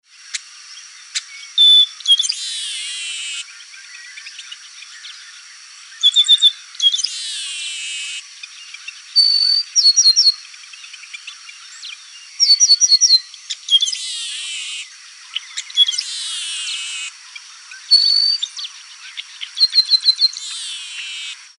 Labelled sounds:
Chestnut-capped Blackbird (Chrysomus ruficapillus)
- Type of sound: song
- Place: Chaco, Argentina
- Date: 2000-10-15